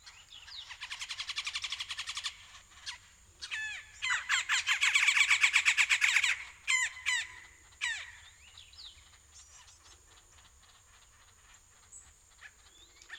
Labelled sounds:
Red-bellied Woodpecker (Melanerpes carolinus)